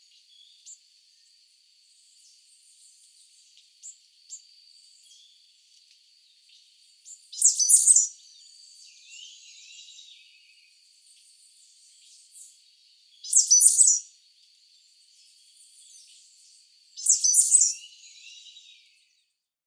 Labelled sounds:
Dull-colored Grassquit (Asemospiza obscura)
- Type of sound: song